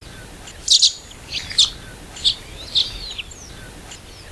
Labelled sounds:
Lesser Redpoll (Acanthis cabaret)
- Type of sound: call
- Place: Vänö, Kemiö, Southwest Finland, Finland
- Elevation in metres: 10
- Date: 2009-09-20 07:00